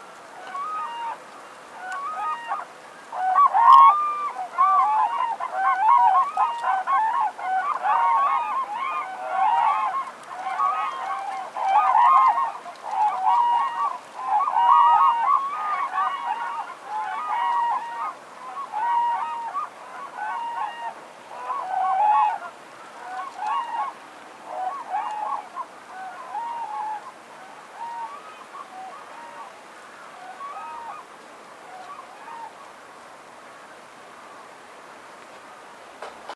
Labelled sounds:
Black-necked Crane (Grus nigricollis)
- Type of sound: call